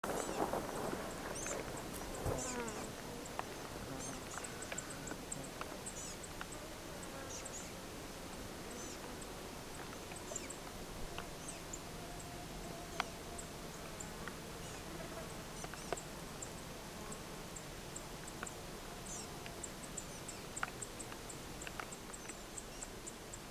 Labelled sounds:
Rustic Bunting (Emberiza rustica)
- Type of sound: call
- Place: Khonuu, Momskiy Natsional'nyy Ulus, Respublika Sakha (Yakutiya), Russian Federation
- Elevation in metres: 190
- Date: 2021-07-24 08:30